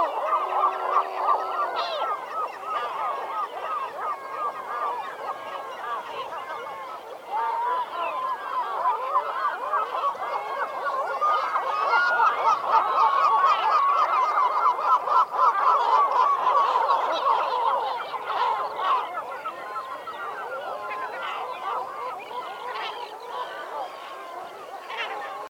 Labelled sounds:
Vega Gull (Larus vegae)
- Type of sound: call